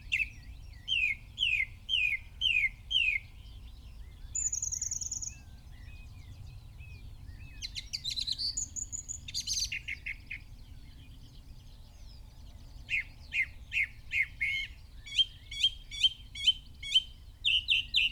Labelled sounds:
Song Thrush (Turdus philomelos)
- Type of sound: song